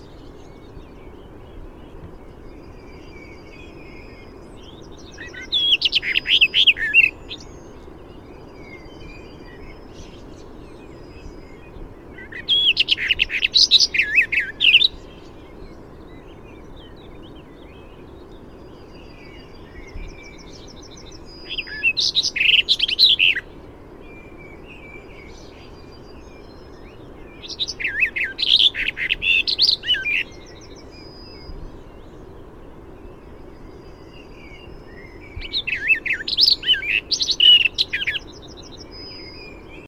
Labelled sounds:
Barred Warbler (Sylvia nisoria)
- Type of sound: song